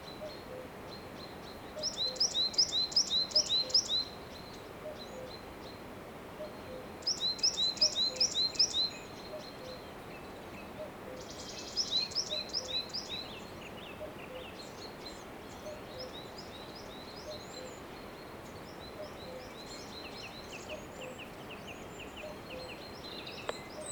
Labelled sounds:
Coal Tit (Periparus ater)
- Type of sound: song